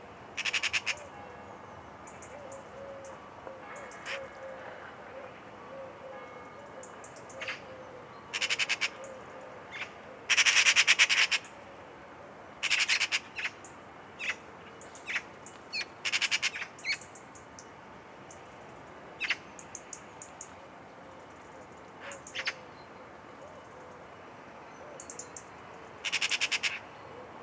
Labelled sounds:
Eurasian Magpie (Pica pica)
- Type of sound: call, duet
- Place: Dour, Hainaut, Wallonie, Belgium
- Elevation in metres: 60
- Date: 2020-09-22 11:00